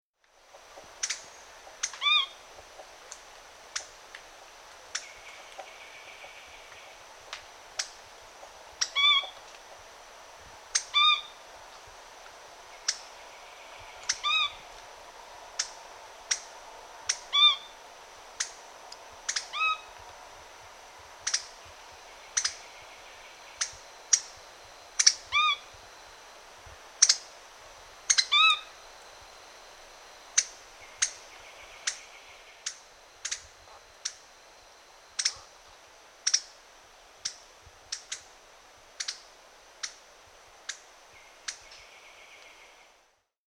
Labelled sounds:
Ruddy Spinetail (Synallaxis rutilans)
- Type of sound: call
- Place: Allpahuayo - Mishana Reserve, Loreto, Peru
- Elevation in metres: 120
- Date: 2010-07-20 6:15